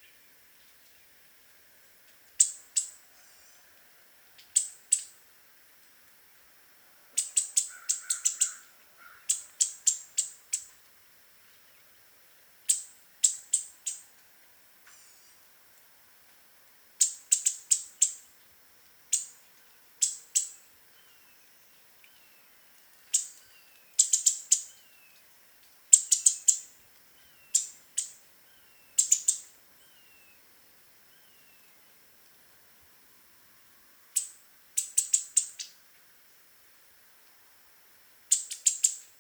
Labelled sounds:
Black-and-white Warbler (Mniotilta varia)
- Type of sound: call